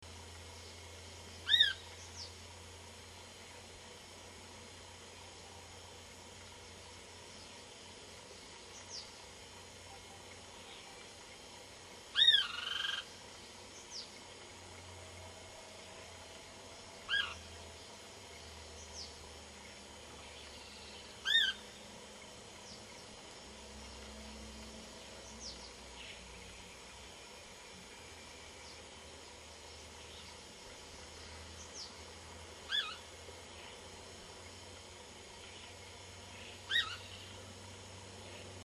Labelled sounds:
Cliff Flycatcher (Hirundinea ferruginea)
- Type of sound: call, song
- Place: Mina Valencia, Lavalleja, Uruguay
- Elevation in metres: 00
- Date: 2006-10-22 9:30